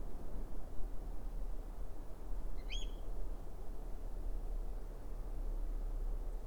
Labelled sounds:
Eurasian Oystercatcher (Haematopus ostralegus)
- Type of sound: nocturnal flight call
- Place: Kristinelund, Mörbylånga Municipality, Kalmar län, Sweden
- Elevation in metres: 20
- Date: 2022-05-14 00:01